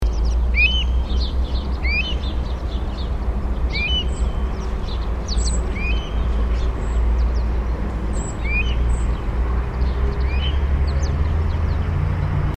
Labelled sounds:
Eurasian Stone-curlew (Burhinus oedicnemus)
- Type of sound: flight call
- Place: Rossano (near Pantano Martucci), Provincia di Cosenza, Calabria, Italy
- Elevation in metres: 5
- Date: 2015-07-31 06:30